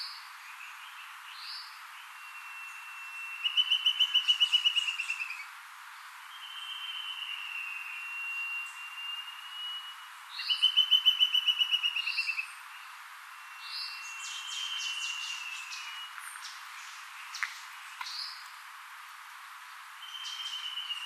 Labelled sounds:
Rufous-backed Antvireo (Dysithamnus xanthopterus)
- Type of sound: song